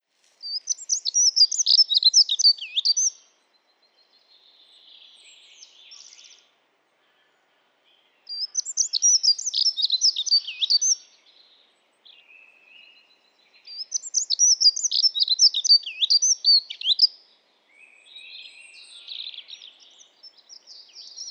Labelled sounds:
Dunnock (Prunella modularis)
- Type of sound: song
- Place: Fårskäret, Nordmaling Municipality, Västerbottens län, Sweden
- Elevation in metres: 0
- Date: 2022-05-09 08:00